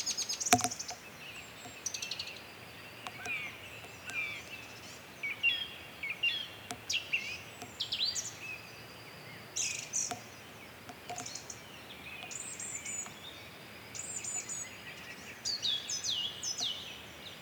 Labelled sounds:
Song Thrush (Turdus philomelos)
- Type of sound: song